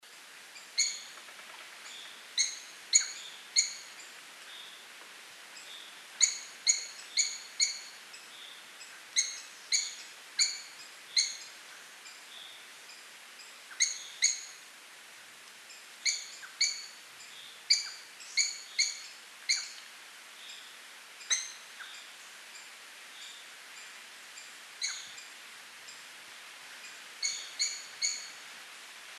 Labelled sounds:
White-bellied Tody-Tyrant (Hemitriccus griseipectus)
- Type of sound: call
- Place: Estação Ecológica de Murici, Murici, Alagoas, Brazil
- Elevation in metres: 480
- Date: 2017-09-02 10:30
- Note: DCB 735-8